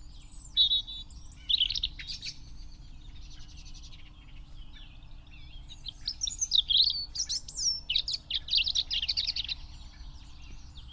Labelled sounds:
European Robin (Erithacus rubecula)
- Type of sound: song